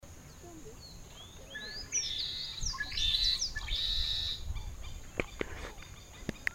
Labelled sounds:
Red-winged Blackbird (Agelaius phoeniceus)
- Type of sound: song
- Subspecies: richmondi
- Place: Camino hacia La Berbería, Choluteca, Honduras
- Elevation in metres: 0
- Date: 2015-12-12 03:00